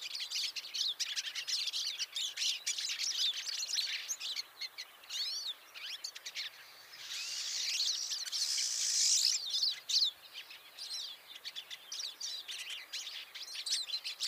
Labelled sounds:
Pine Siskin (Spinus pinus)